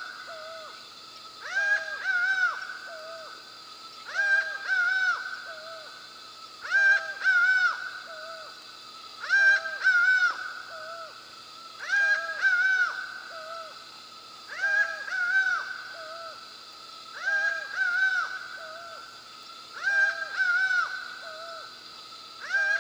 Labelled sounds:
Laughing Falcon (Herpetotheres cachinnans)
- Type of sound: duet